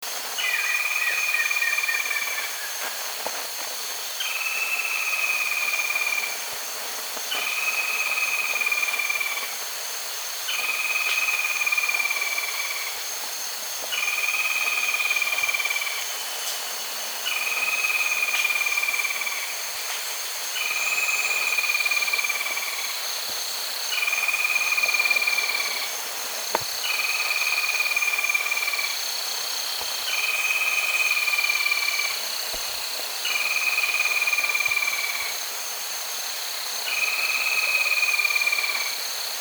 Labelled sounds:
Olive-backed Foliage-gleaner (Automolus infuscatus)
- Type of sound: song
- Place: Purus River, Boca do Acre, State of Amazonas, Brazil
- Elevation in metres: 150
- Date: 2017-06-25 06:30
- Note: FCF02130 - Fonoteca Casa da Floresta